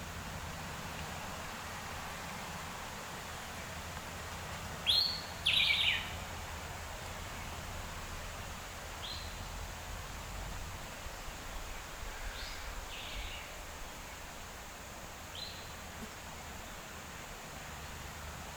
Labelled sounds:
Sombre Greenbul (Andropadus importunus)
- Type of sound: call